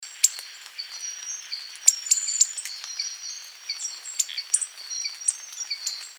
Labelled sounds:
Wedge-tailed Jery (Hartertula flavoviridis)
- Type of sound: call
- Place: Ranomafana National Park, Vohiparara, Madagascar
- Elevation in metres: 950
- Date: 2012-11-12